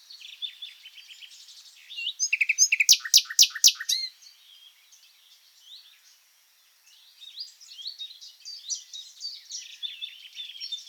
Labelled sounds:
Common Nightingale (Luscinia megarhynchos)
- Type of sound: song